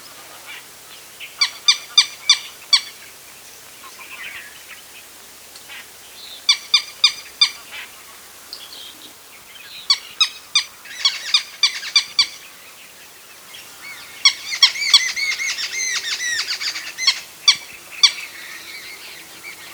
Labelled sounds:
Red-wattled Lapwing (Vanellus indicus)
- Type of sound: call
- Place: Keoladeo National Park, Bharatpur, Rajasthan, India
- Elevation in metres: 170
- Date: 1986-02-13 12:45
- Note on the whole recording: Two wading in marsh southwest of Keoladeo Temple